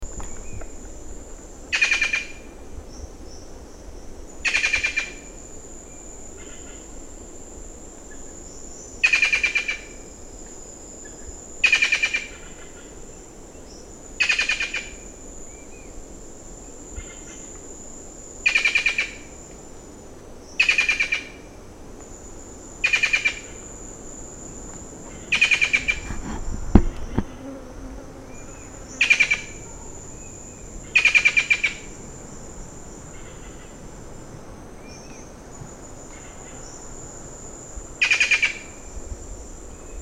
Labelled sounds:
Plush-crested Jay (Cyanocorax chrysops)
- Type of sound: song
- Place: Machadinho d'Oeste, Rondônia, Brazil
- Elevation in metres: 110
- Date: 2014-02-09 16:30